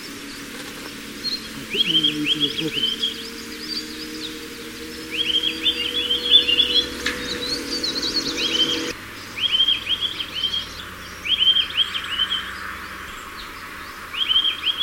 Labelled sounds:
White-browed Bush Robin (Tarsiger indicus)
- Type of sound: call, song
- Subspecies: yunnanensis
- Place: Balang Shan Pass, Sichuan, China
- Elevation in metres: 4500
- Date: 2015-06-06 10:30